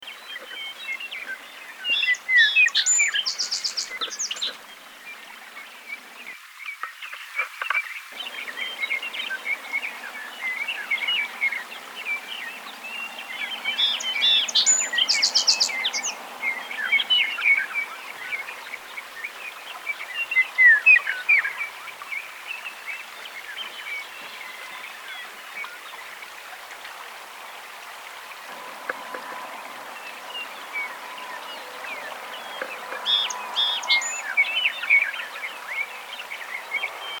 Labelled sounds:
Song Sparrow (Melospiza melodia)
- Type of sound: song
- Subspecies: montana
- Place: Waunita Lek, Gunnison County, Colorado, United States
- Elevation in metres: 2500
- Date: 2015-04-20 06:45